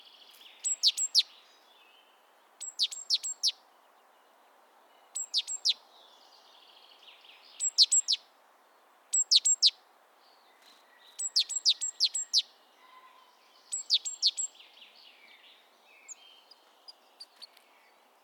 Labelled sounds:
Great Tit (Parus major)
- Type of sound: song
- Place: Askö, Västerås, Sweden
- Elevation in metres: 10
- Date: 2015-04-04 07:28
- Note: Song from a bird perched in a low tree in the pasture. Wind noise has been filtered